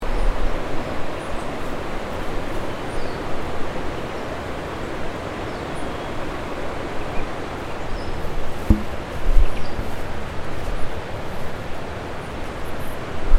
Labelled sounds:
Red-bellied Grackle (Hypopyrrhus pyrohypogaster)
- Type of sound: call
- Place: La Estrella, Antioquia, Colombia
- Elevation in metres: 2100
- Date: 2017-07-05 16:00
- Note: same flock as XC465697. but some minutes later